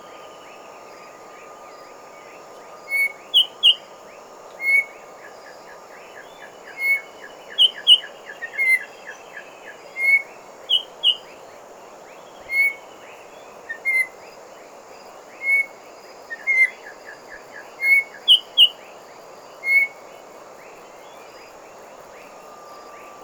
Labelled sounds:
Yellow Oriole (Icterus nigrogularis)
- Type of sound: song